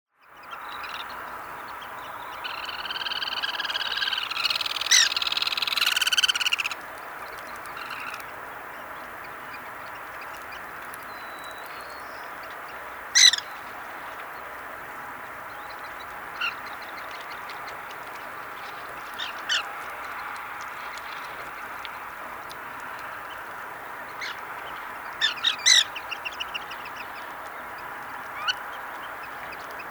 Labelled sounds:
Black Turnstone (Arenaria melanocephala)
- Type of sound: call
- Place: Fiesta Island, San Diego, California, United States
- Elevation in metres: 0
- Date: 2022-01-12 11:51